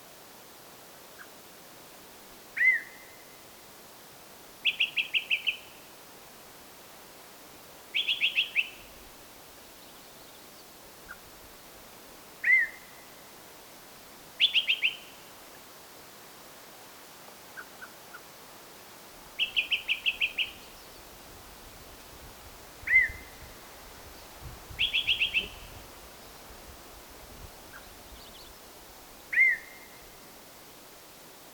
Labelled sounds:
Yellow-breasted Chat (Icteria virens)